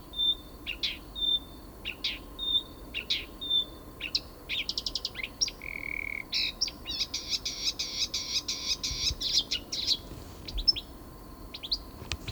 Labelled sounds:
Marsh Warbler (Acrocephalus palustris)
- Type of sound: song